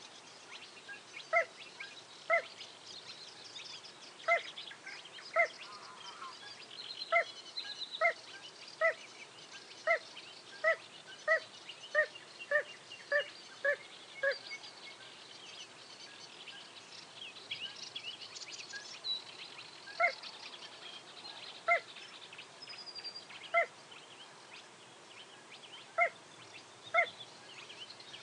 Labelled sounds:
Little Crake (Zapornia parva)
- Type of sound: song